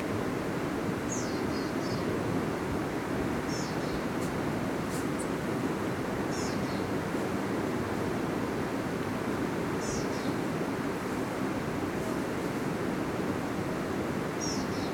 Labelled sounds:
Grey-headed Chickadee (Poecile cinctus)
- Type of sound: call